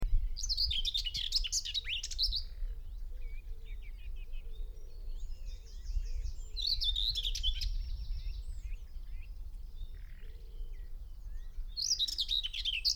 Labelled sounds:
Common Whitethroat (Curruca communis)
- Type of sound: call, song
- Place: Wicken Fen, Cambridgeshire, England, United Kingdom
- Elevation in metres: 0
- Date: 2016-06-28 07:30
- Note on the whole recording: Singing from medium-height treetops until about 0:38, then display flights until about 1:00 then calling from reedy/grassy area - both the rac-rac and the mewing calls are the Whitethroat - towards the end of the recording a Sedge Warbler overlaps with it. Sennheiser MKH416 in a Telinga Zeppelin (just the foam holder+handle) to Tascam HD-P2 Probably about 8-10 metres from mic when singing, more like 20 metres when calling - from memory. Other recordings of this individual available from recordist. This is my first Xeno-Canto upload, so comments particularly on the notes would be appreciated. For example, I used an existing Lat/Long point for Wicken Fen rather than creating a new, more accurate one; is it a 'B'; etc.? Not sure why the small plane sounds so much worse in the MP3 version than the WAV. Aware that I need to sort out a blimp to reduce wind rumble